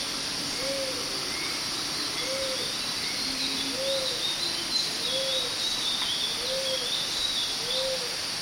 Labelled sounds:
Barred Cuckoo-Dove (Macropygia unchall)
- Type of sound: call
- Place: Mt Merapi, Java, Indonesia
- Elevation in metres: 1900
- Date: 2015-04-04 10:00